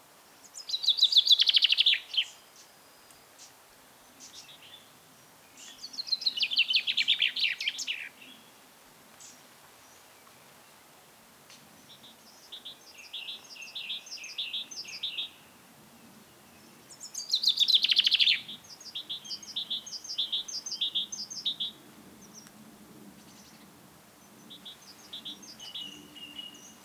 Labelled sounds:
Common Chaffinch (Fringilla coelebs)
- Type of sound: song